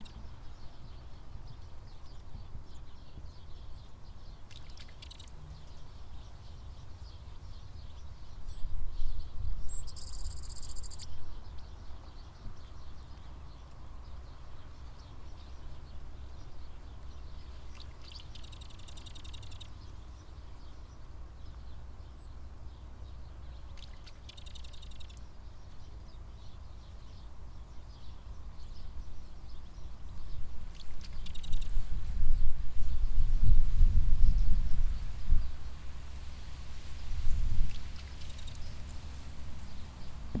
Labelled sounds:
Yellow-crowned Bishop (Euplectes afer)
- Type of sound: call
- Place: Ponta da Erva, Portugal
- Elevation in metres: 0
- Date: 2022-06-25 08:30